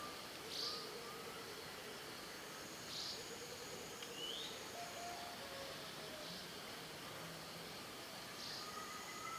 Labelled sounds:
Southern Rough-winged Swallow (Stelgidopteryx ruficollis)
- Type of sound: flight call, song
- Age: adult
- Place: Condomínio Mansões do Araguaia - Nova Crixás, Goiás, Brazil
- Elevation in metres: 240
- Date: 2023-10-13 6:10
- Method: in the hand